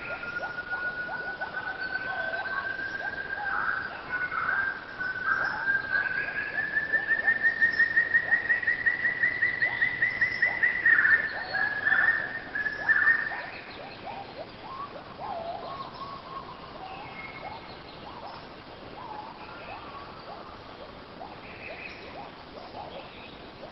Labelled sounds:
Ferruginous Partridge (Caloperdix oculeus)
- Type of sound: song